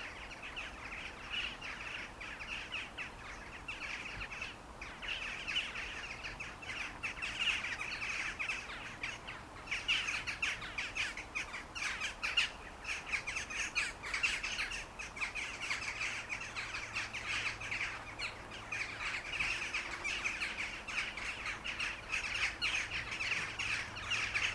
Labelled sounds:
Western Jackdaw (Coloeus monedula)
- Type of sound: call